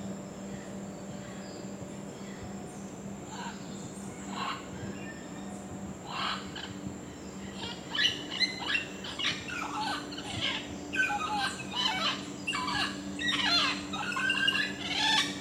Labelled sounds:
Southern Mealy Amazon (Amazona farinosa)
- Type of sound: song